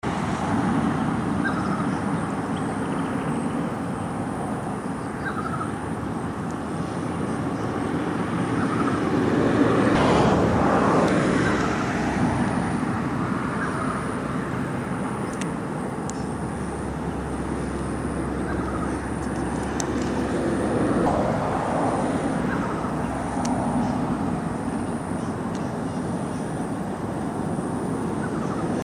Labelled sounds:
Black Butcherbird (Melloria quoyi)
- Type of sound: call
- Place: Yorkeys Knob, Queensland, Australia
- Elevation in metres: 10
- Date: 2014-03-22 15:30
- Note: This is a longer recording of XC170586. I have cut out some of the louder car noises from the road - about 3 sections. This may have brought a couple of the calls closer together, but also deleted a call that was contemporaneous with the car driving past. Calling repeatedly from wooded area next to cane fields and road. Update: Saw and heard several Black Butcherbirds in Palm Cove making same distinctive call